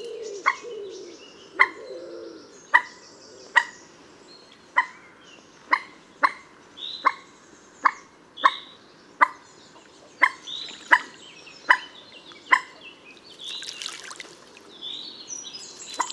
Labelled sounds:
Common Moorhen (Gallinula chloropus)
- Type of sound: call